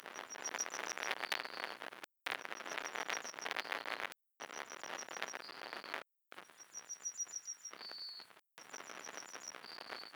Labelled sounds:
Yellowhammer (Emberiza citrinella)
- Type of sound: song
- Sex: male
- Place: Faumont, Nord, Hauts-de-France, France
- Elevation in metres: 40
- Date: 2020-03-20 09:00